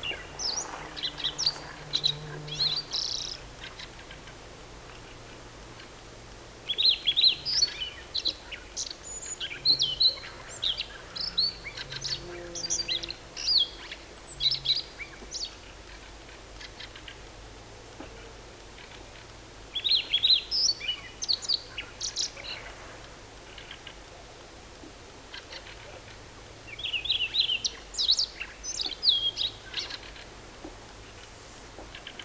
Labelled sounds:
Siberian Rubythroat (Calliope calliope)
- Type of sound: song